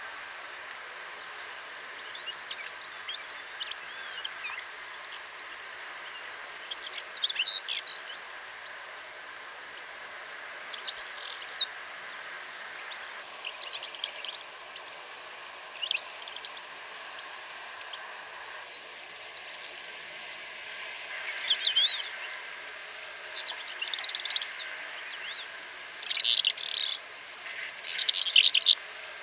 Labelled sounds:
Calandra Lark (Melanocorypha calandra)
- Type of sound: flight call, song
- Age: adult
- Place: Alt Segura (near Cieza), Murcia, Región de Murcia, Spain
- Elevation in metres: 360
- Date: 2022-03-28 15:00
- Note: Dry stony field, bird hovering high up in the air displaying